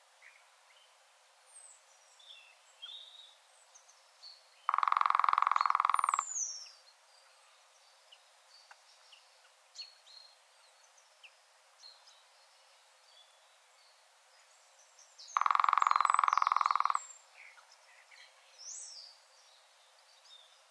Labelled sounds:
Lesser Spotted Woodpecker (Dryobates minor)
- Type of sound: drumming